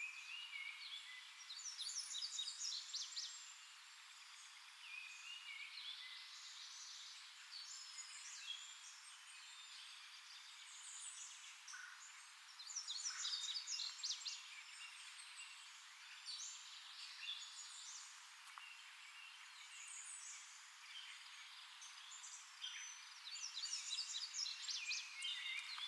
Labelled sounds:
Indigo Bunting (Passerina cyanea)
- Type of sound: song